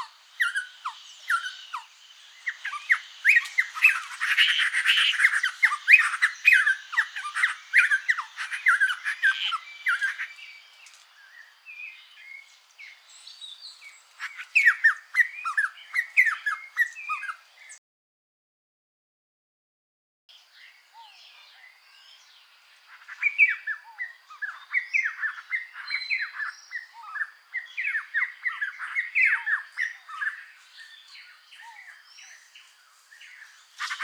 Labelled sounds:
Rufous-backed Wren (Campylorhynchus capistratus)